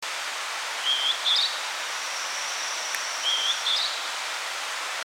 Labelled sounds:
Rufous Hawk-Cuckoo (Hierococcyx hyperythrus)
- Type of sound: song
- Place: Vaninskiy rayon, Khabarovsk Krai, Russian Federation
- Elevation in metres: 50
- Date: 2013-06-15 06:30